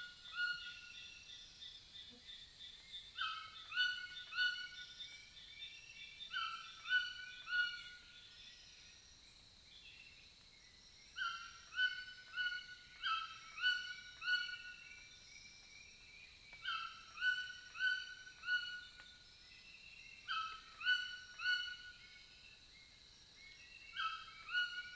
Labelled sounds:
White-throated Toucan (Ramphastos tucanus)
- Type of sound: song